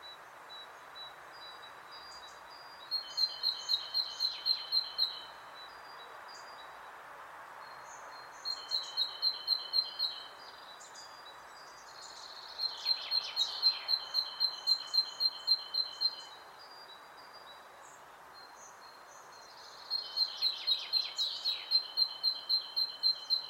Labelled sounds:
Great Tit (Parus major)